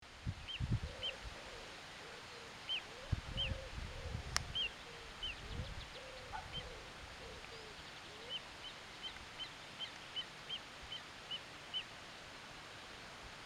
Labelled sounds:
Little Ringed Plover (Charadrius dubius)
- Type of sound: call
- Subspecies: curonicus
- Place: Toky, Pidvolochys'kyi district, Ternopil's'ka oblast, Ukraine
- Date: 2016-07-10 19:57
- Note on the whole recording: Bird on the shore of the pond; foraging and calling